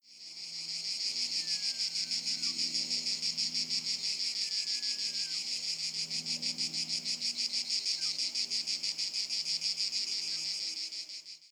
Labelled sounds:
Short-toed Snake Eagle (Circaetus gallicus)
- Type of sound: flight call
- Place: Cordes-sur-Ciel, Tarn, Occitanie, France
- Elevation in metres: 300
- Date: 2020-08-07 10:55